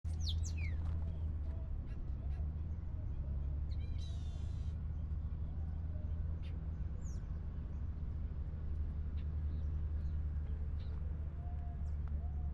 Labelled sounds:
Yellow-winged Blackbird (Agelasticus thilius)
- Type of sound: call
- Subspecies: alticola
- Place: Laguna Alalay, Cochabamba, Bolivia
- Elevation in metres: 2600
- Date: 2016-09-15 08:30